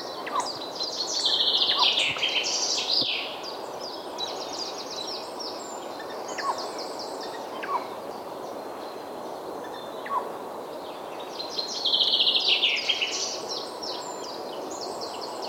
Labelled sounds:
Eurasian Jay (Garrulus glandarius)